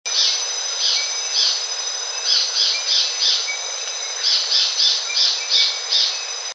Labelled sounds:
Rwenzori Apalis (Oreolais ruwenzorii)
- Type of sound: song
- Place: Mubwindi trail, Ruhija, Bwindi Impenetrable Forest, Uganda
- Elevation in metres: 2200
- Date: 2012-09-08 09:30
- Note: Same bird as XC113428